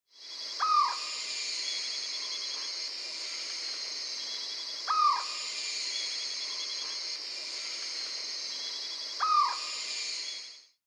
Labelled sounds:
Jungle Owlet (Glaucidium radiatum)
- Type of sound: call
- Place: Periyar Tiger Reserve--Thekkady, Idukki County, Kerala, India
- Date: 2017-04-13 9:30